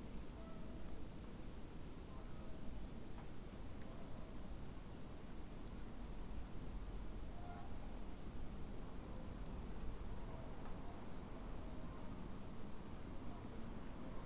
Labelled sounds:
Whooper Swan (Cygnus cygnus)